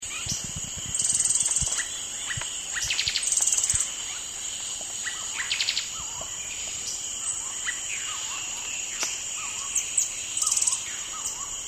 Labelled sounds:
White-eyed Stipplethroat (Epinecrophylla leucophthalma)
- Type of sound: song
- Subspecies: leucophthalma
- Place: Tierra Blanca, Loreto, Rio Morona, Peru
- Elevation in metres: 150
- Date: 2008-05-13 10:00